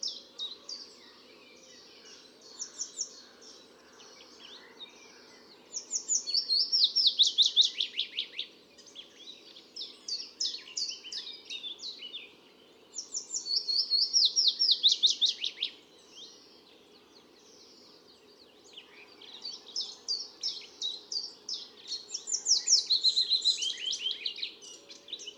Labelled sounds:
Willow Warbler (Phylloscopus trochilus)
- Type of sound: song